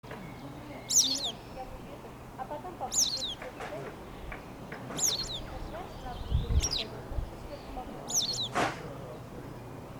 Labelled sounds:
White Wagtail (Motacilla alba)
- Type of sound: call
- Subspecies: alba
- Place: Viktoriya, gorod Cheboksary, Chuvashia, Russian Federation
- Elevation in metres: 120
- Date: 2018-06-02 16:00